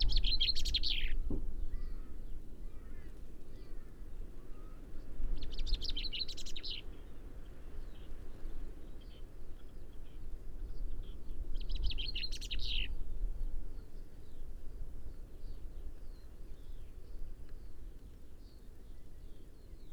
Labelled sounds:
Common Chaffinch (Fringilla coelebs)
- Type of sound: song